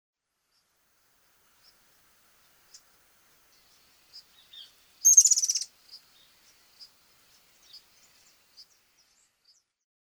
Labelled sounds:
White-throated Hummingbird (Leucochloris albicollis)
- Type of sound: call
- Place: Rincon del Indio (El Cocuyo), Punta del Este, Maldonado, Uruguay
- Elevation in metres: 12
- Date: 2005-02-16